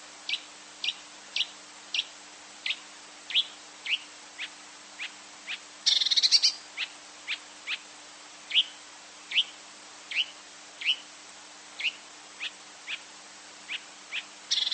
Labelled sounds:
Marsh Warbler (Acrocephalus palustris)
- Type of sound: song